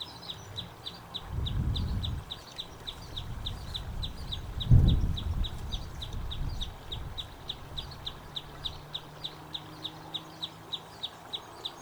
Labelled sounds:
Wood Sandpiper (Tringa glareola)
- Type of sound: alarm call